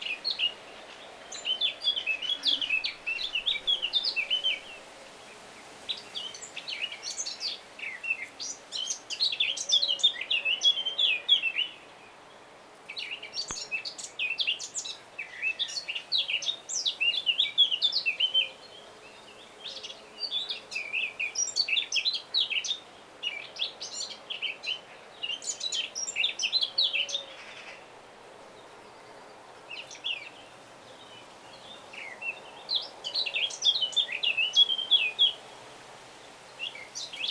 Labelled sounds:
Eurasian Blackcap (Sylvia atricapilla)
- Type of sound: song